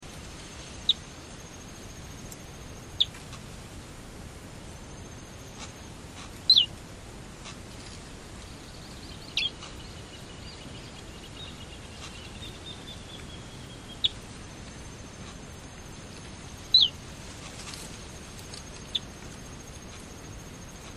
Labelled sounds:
Rufous-sided Crake (Laterallus melanophaius)
- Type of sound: call
- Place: Banhado do Maçarico region, Rio Grande, Rio Grande do Sul, Brazil
- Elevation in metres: 2
- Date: 2012-02-07 12:00
- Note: After playback; in bulrush-sawgrass marsh; slurred call can be of young (not seen)